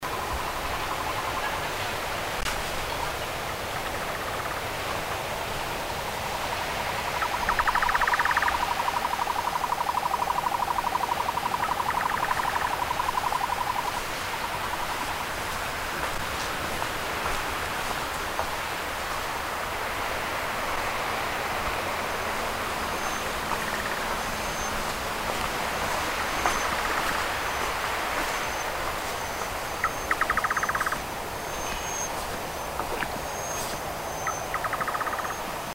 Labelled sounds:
Madagascar Nightjar (Caprimulgus madagascariensis)
- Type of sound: song
- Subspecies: madagascariensis
- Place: Parc Mosa, Ifaty, Toliara, Madagascar
- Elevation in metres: 20
- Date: 2013-11-13 19:30